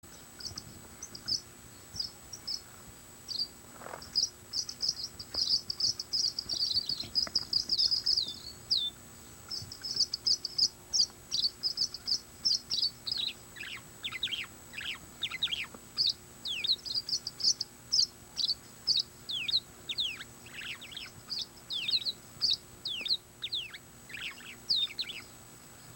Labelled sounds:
Tawny-headed Swallow (Alopochelidon fucata)
- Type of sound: call, song
- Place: near Colônia Z-3 - Pelotas, Rio Grande do Sul, Brazil
- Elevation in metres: 0
- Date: 2008-08-09 12:32